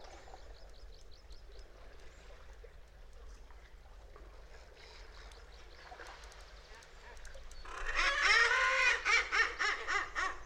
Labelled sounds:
Common Murre (Uria aalge)
- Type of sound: call